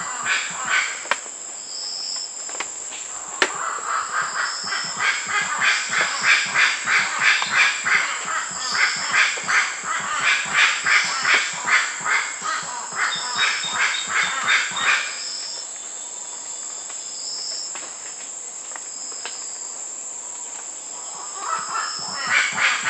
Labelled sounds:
Invisible Rail (Habroptila wallacii)
- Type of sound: song